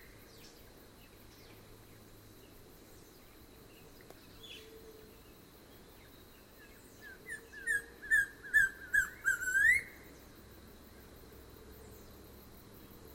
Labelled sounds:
Watkins's Antpitta (Grallaria watkinsi)
- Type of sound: song